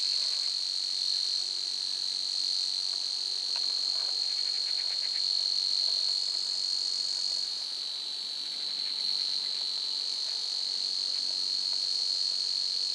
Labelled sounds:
Savi's Warbler (Locustella luscinioides)